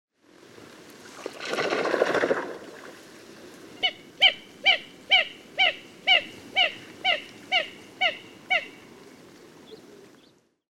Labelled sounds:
Red-gartered Coot (Fulica armillata)
- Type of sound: call
- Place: Torres del Paine, XII Región, Chile
- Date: 2018-12-14 20:30